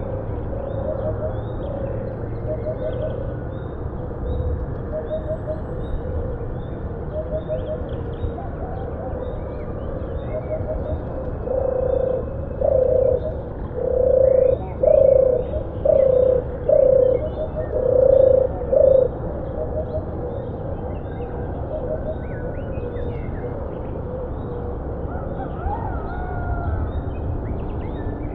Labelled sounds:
European Turtle Dove (Streptopelia turtur)
- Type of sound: song